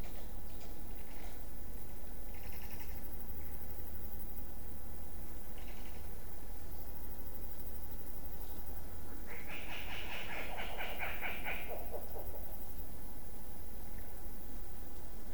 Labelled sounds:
Rufous-legged Owl (Strix rufipes)